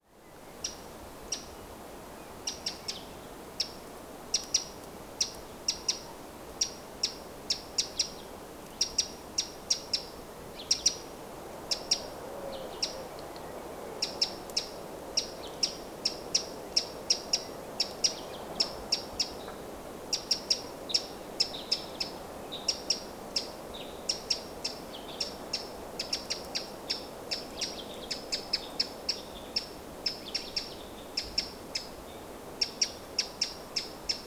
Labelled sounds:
Eurasian Wren (Troglodytes troglodytes)
- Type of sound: alarm call
- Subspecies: kabylorum
- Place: Forêt de Teboursouk, Teboursouk, Beja, Tunisia
- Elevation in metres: 320
- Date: 2016-02-05 16:50